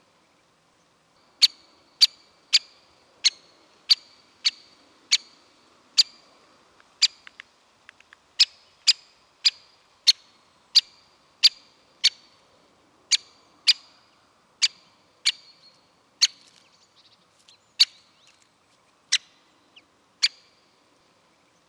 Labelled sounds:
Great Spotted Woodpecker (Dendrocopos major)
- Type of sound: call
- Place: Kurmenes pagasts, Latvia
- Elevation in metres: 50
- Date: 2007-09-23 09:10